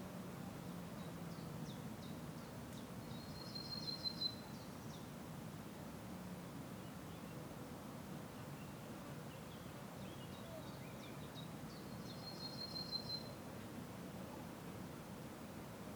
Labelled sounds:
Yellowhammer (Emberiza citrinella)